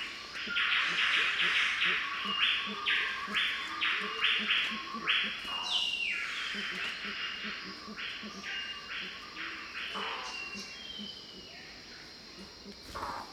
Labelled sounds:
Chowchilla (Orthonyx spaldingii)